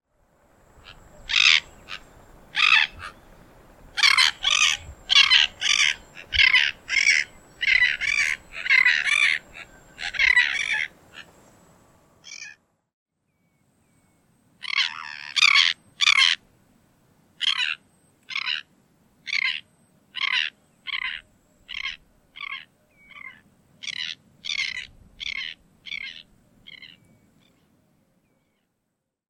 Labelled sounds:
Greater Crested Tern (Thalasseus bergii)
- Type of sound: call
- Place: Salalah, Dhofar, Oman
- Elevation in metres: 0
- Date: 2012-11-15 08:30